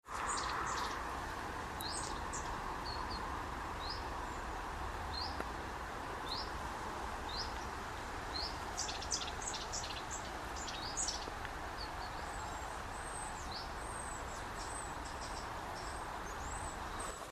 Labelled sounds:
Long-tailed Tit (Aegithalos caudatus)
- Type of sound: call
- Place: Genneper Parken, Eindhoven, Noord-Brabant, Netherlands
- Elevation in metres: 20
- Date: 2018-09-15 09:20